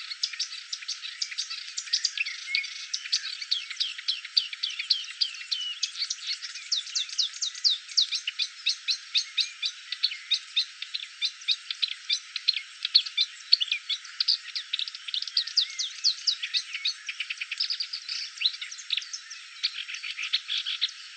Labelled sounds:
Marsh Warbler (Acrocephalus palustris)
- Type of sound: song